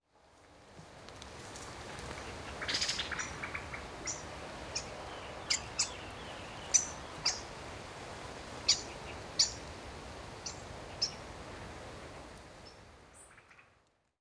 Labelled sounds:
Common Starling (Sturnus vulgaris)
- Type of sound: call, flight call
- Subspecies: poltaratskyi
- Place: Haiwan Forest Park, Fengxian, Shanghai, China
- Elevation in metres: 0
- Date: 2022-11-27 12:51